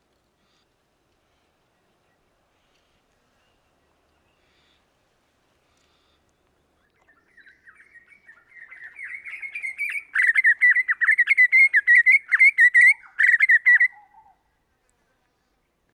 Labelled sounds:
Striped Honeyeater (Plectorhyncha lanceolata)
- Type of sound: song